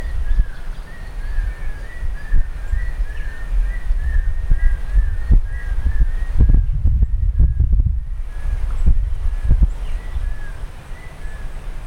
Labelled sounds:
Barred Long-tailed Cuckoo (Cercococcyx montanus)
- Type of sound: song
- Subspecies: patulus
- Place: Castle Lodge Mount Kenya, Kenya
- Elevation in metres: 2100
- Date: 2023-04-04 17:00